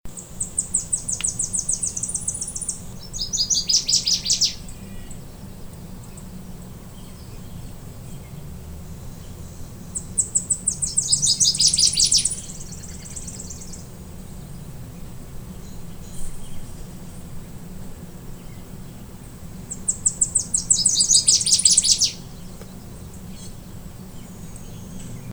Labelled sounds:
Northern Waterthrush (Parkesia noveboracensis)
- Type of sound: song
- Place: Park Point area, Duluth, Minnesota, United States
- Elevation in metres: 200
- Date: 2018-05-14 11:00
- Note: Three songs from a northern waterthrush, nearly overlapped by a Tennessee warbler